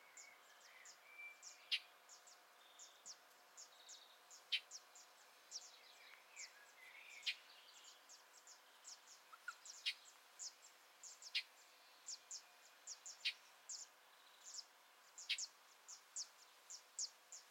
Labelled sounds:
Black-headed Weaver (Ploceus melanocephalus)